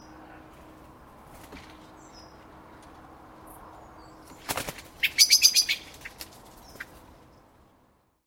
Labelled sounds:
Common Blackbird (Turdus merula)
- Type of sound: call, wing beat
- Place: Barneville-Carteret, Manche, Normandie, France
- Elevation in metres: 10
- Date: 2019-08-08 07:30
- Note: Foraging in a fig tree with other blackbirds (great excitement !)